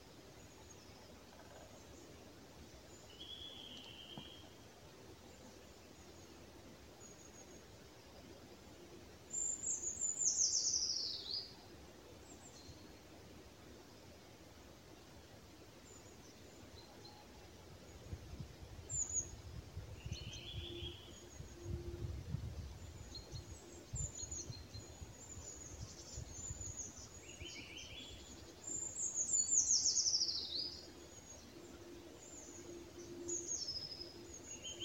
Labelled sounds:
Eurasian Treecreeper (Certhia familiaris)
- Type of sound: song